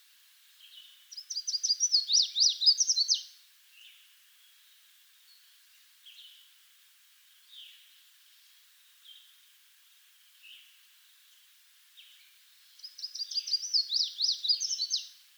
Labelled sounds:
Red-faced Warbler (Cardellina rubrifrons)
- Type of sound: song